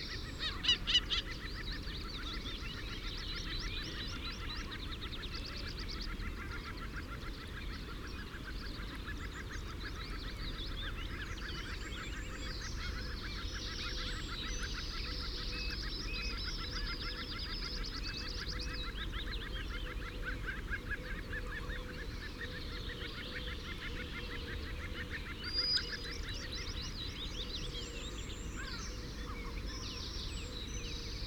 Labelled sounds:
Common Gull (Larus canus)